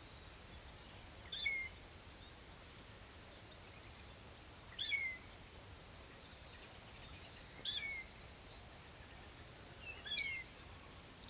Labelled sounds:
Iberian Grey Shrike (Lanius meridionalis)
- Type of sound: song